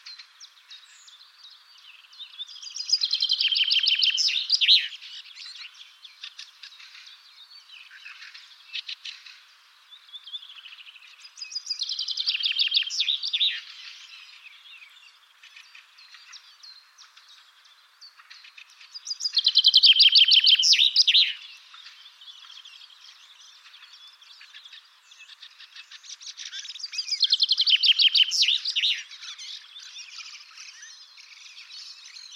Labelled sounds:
Common Chaffinch (Fringilla coelebs)
- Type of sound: song
- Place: Målselv, Troms, Norway
- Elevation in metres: 100
- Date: 2008-07-09 05:30